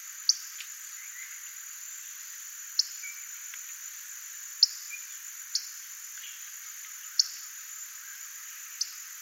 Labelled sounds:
Buff-rumped Warbler (Myiothlypis fulvicauda)
- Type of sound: call
- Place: El Oro: upper Buenaventura reserve, Ecuador
- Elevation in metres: 900
- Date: 2015-07-10 09:00